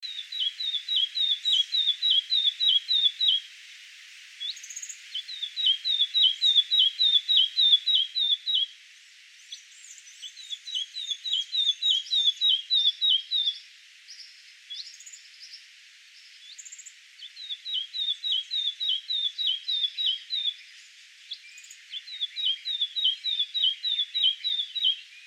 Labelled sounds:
Olivaceous Greenlet (Hylophilus olivaceus)
- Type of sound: song
- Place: Villa Rica area, Pasco (Hacienda Carmen), Peru
- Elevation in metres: 1600
- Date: 2015-06-06 08:00